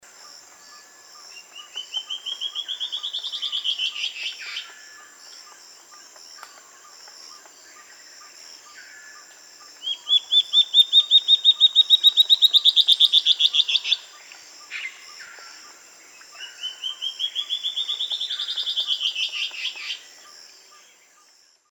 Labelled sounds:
Band-tailed Antbird (Hypocnemoides maculicauda)
- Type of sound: Song
- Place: Brazil Cristalino Jungle Lodge, MT, Brazil
- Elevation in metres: 250
- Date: 2003-11-30 07:12